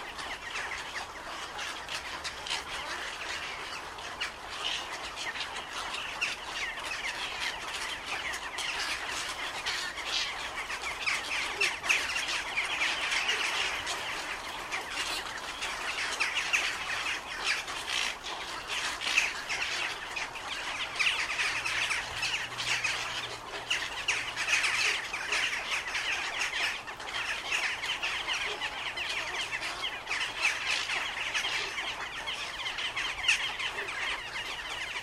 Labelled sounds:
Western Cattle Egret (Bubulcus ibis)
- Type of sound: call